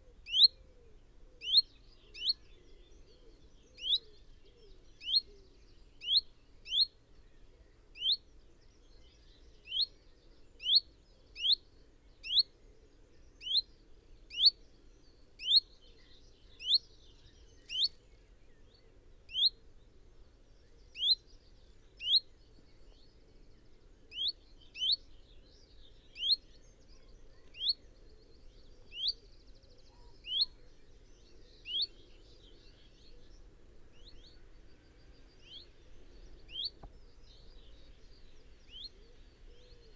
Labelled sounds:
Common Chiffchaff (Phylloscopus collybita)
- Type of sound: call